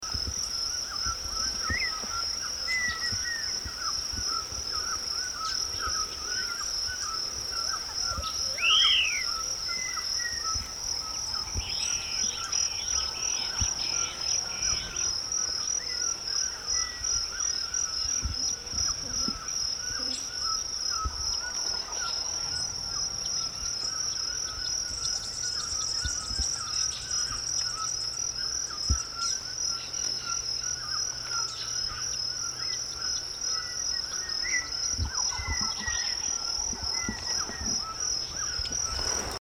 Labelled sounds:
Red-winged Tinamou (Rhynchotus rufescens)
- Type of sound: call
- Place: Pampa de San Lorenzo, Riberalta, Beni, Bolivia
- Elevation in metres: 160
- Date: 2018-07-23 07:00